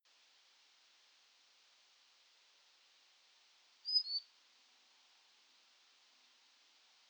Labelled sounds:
Common Sandpiper (Actitis hypoleucos)
- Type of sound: flight call
- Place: Arnhem, Arnhem, Gelderland, Netherlands
- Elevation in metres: 10
- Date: 2017-09-04 23:27